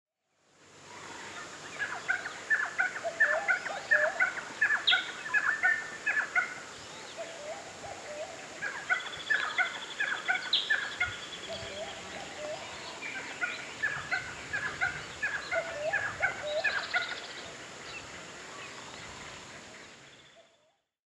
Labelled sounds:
Hornbill Friarbird (Philemon yorki)
- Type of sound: song
- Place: Bramston Beach, Cairns Regional, Queensland, Australia
- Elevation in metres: 0
- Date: 2020-01-18 08:00